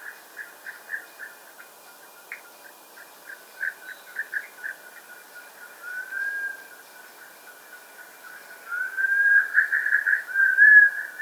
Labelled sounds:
Finsch's Rufous Thrush (Stizorhina finschi)
- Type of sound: song